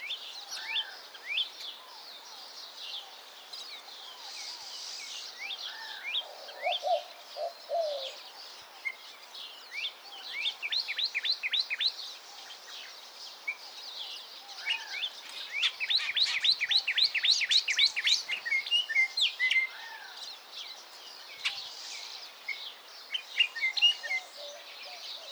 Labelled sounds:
Scott's Oriole (Icterus parisorum)
- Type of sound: song